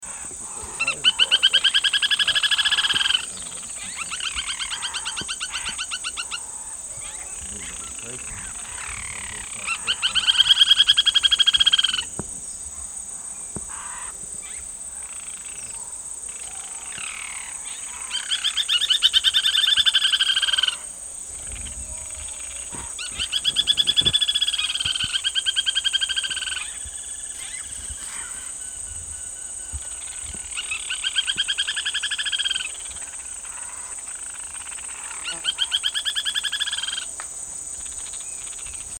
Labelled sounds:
Cinereous-breasted Spinetail (Synallaxis hypospodia)
- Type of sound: call, song
- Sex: female, male
- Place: Humaitá, Amazonas, Brazil
- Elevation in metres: 50
- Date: 2018-07-28 09:30